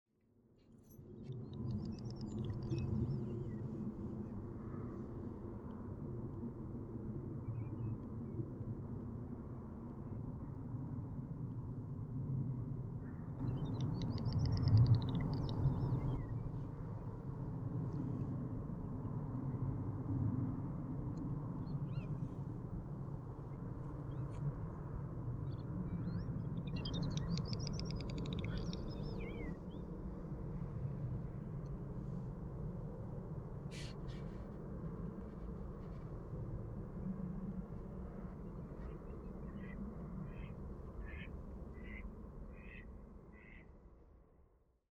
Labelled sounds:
Great Snipe (Gallinago media)
- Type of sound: song
- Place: Uppsala, Uppsala, Uppsala län, Sweden
- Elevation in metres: 0
- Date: 2019-05-08 21:30
- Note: 00:12,00:26